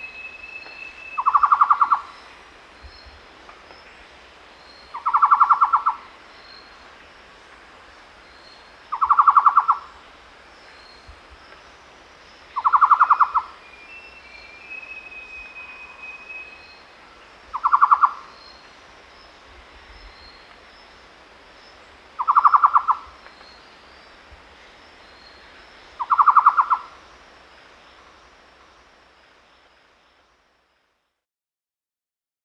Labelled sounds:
Tepui Antpitta (Myrmothera simplex)
- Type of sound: song